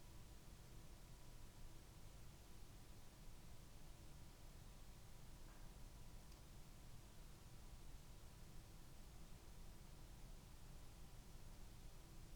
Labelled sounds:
Tawny Owl (Strix aluco)